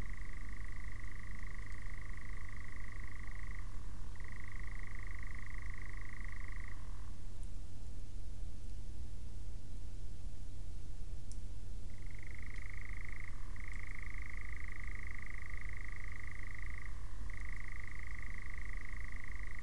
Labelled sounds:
European Nightjar (Caprimulgus europaeus)
- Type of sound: song